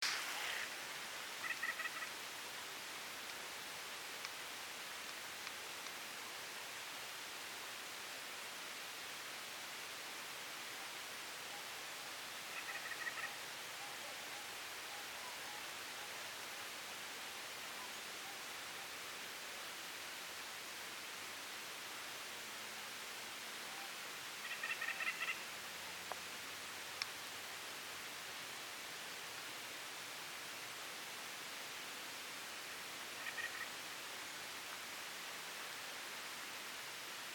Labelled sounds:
White-breasted Nuthatch (Sitta carolinensis)
- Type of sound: call
- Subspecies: nelsoni
- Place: Well Gulch Nature Trail, Lory State Park, Larimer County, Colorado, United States
- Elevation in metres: 1850
- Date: 2015-11-22 07:50
- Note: Recording amplified and filtered